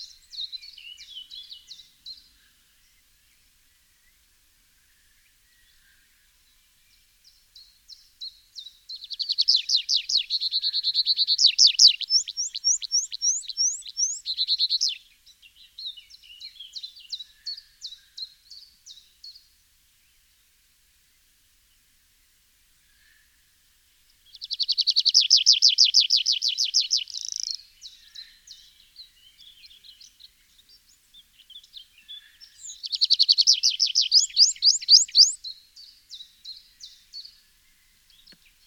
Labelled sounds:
Tree Pipit (Anthus trivialis)
- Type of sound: song